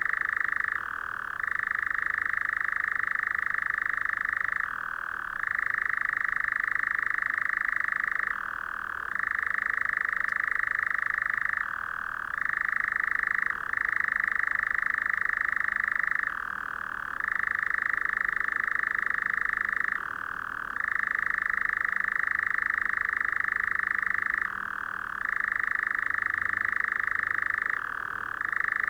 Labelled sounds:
European Nightjar (Caprimulgus europaeus)